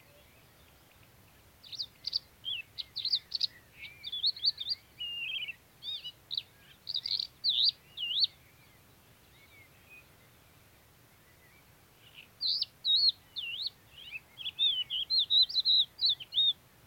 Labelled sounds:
Crested Lark (Galerida cristata)
- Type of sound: song